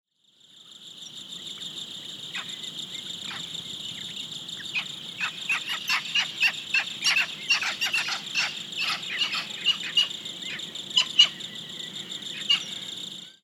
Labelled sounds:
Eastern Bluebonnet (Northiella haematogaster)
- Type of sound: call
- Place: Yathong Nature Reserve, Eastern Boundary, New South Wales, Australia
- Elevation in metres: 190
- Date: 2021-10-05 18:00